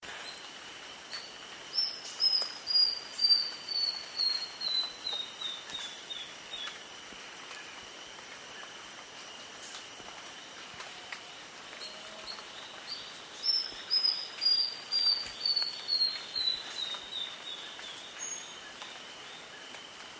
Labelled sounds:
Cinnamon Neopipo (Neopipo cinnamomea)
- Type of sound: song
- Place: Shaime cutoff road, Zamora-Chinchipe, Ecuador
- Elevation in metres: 950
- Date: 2015-05-10 07:10
- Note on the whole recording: Along a small trail in rather nutrient-poor soil forest. Responded very well to playback. The recording is after a very short playback